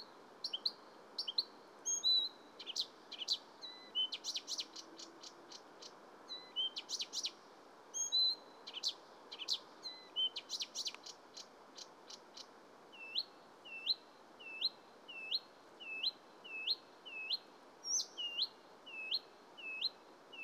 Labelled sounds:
Blyth's Reed Warbler (Acrocephalus dumetorum)
- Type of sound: song